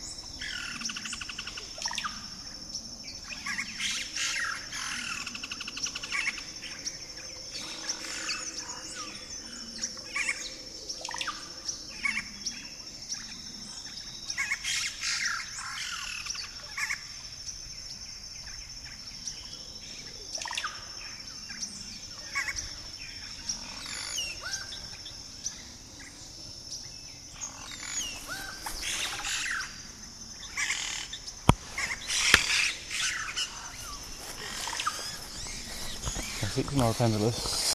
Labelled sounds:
Yellow-rumped Cacique (Cacicus cela)
- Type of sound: call